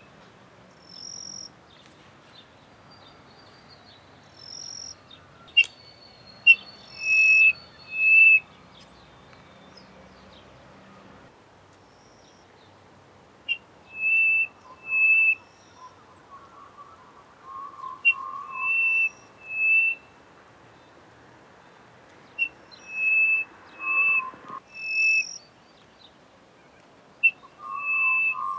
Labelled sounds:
Little Grassbird (Poodytes gramineus)
- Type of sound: song